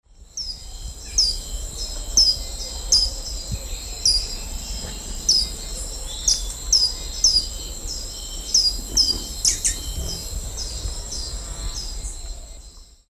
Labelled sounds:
Blue-chested Hummingbird (Polyerata amabilis)
- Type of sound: agitated song and calls at lek
- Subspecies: amabilis
- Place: Esmeraldas: San Miguel, Río Cayapas, Ecuador
- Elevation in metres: 70